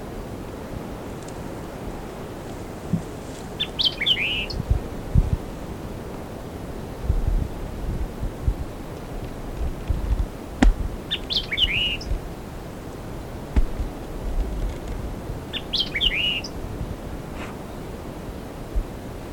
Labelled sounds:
White-eyed Vireo (Vireo griseus)
- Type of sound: song